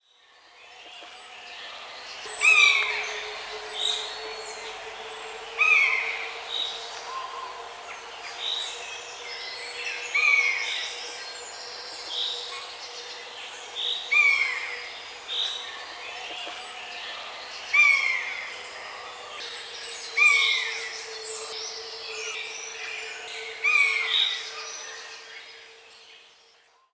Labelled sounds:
Common Buzzard (Buteo buteo)
- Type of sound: call
- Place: Zemplen, Hungary
- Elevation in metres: 280
- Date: 2014-05-22 06:00